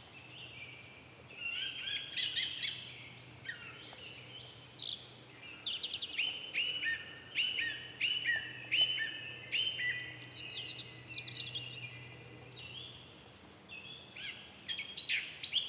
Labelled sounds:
Song Thrush (Turdus philomelos)
- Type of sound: song